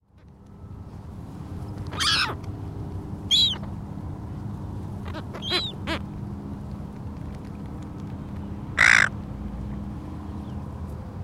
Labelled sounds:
Silver Gull (Chroicocephalus novaehollandiae)
- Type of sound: begging call, call, song
- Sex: female, male
- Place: Port Melbourne beach, Melbourne, Australia
- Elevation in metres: 0
- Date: 2010-08-23 11:00
- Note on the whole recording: Eight to ten silver gulls were gathered around me as I ate a snack on a cool wintery beach, a lovely range of intimate individual calls and clear conversational exchanges. Inner Melbourne